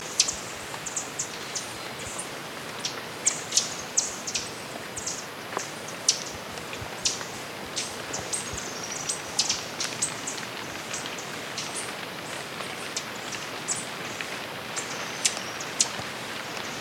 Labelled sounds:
Paradise Tanager (Tangara chilensis)
- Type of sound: call
- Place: Upper escalera, Bolivar, Venezuela
- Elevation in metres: 1000
- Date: 2002-08-01 11:00
- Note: ID certainty 100%. (Archiv. tape 157 side B track 20 seq. A)